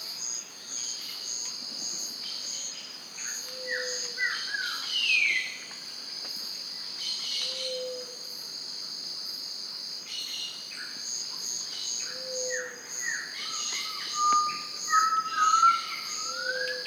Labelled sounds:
Undulated Tinamou (Crypturellus undulatus)
- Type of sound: song